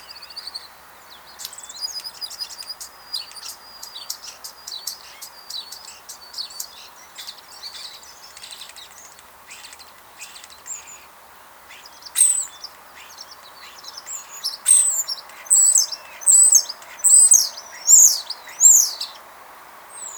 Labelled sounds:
Common Starling (Sturnus vulgaris)